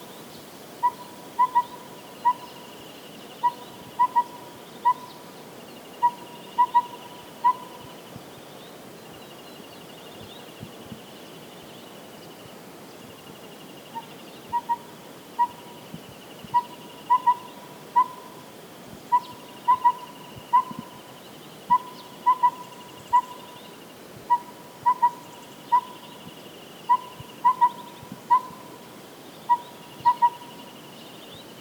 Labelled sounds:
Collared Owlet (Taenioptynx brodiei)
- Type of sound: song
- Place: Chuxiong Zixi Mountain Scenic Spot (near Chu Xiong Yi Zu Zi Zhi Zhou), Yunnan, China
- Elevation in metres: 2300
- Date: 2022-06-13 08:00